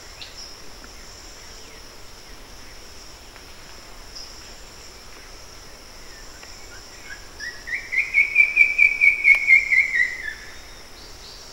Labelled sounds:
Cocoa Woodcreeper (Xiphorhynchus susurrans)
- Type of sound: song